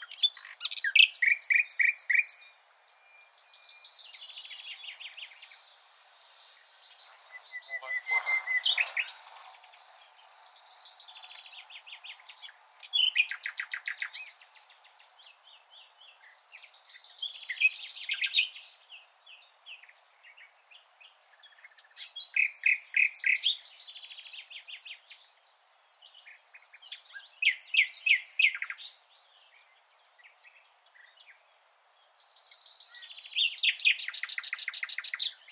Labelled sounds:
Common Nightingale (Luscinia megarhynchos)
- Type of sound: song